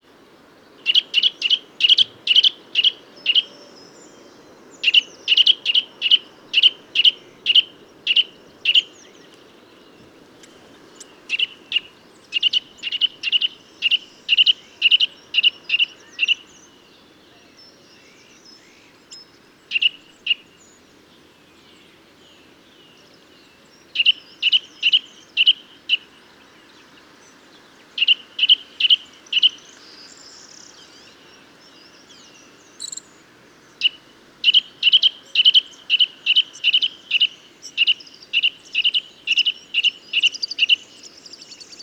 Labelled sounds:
Eurasian Nuthatch (Sitta europaea)
- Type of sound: call
- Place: PN de Monfrague, Extremadura, Spain
- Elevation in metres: 280
- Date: 2013-04-03 11:51